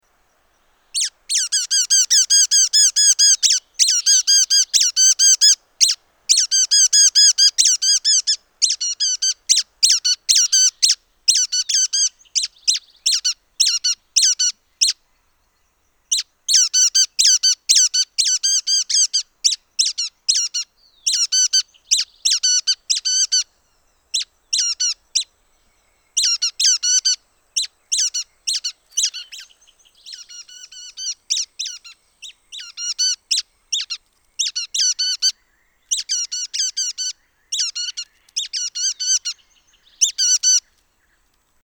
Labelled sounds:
Brown-headed Nuthatch (Sitta pusilla)
- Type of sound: call
- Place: Three Lakes WMA, Prairie Lakes Unit, Osceola Co., Florida, United States
- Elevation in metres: 20
- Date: 2012-05-20 20:05
- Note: calls from from one bird of a group of six that remained behind while the rest of the group moved on, about 20 minutes after playback of Eastern Screech-Owl